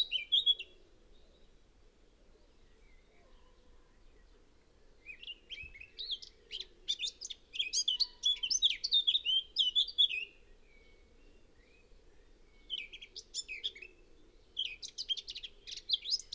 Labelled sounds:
Eurasian Blackcap (Sylvia atricapilla)
- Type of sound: song